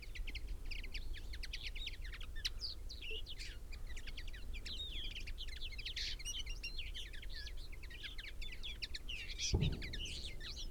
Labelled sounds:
Common Linnet (Linaria cannabina)
- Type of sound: call, flight call
- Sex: female, male
- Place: Ryedale District (near West Lutton), North Yorkshire, England, United Kingdom
- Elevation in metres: 100
- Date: 2014-01-05 09:01
- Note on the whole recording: Linnet calls ... small flock ... not filtered ... parabolic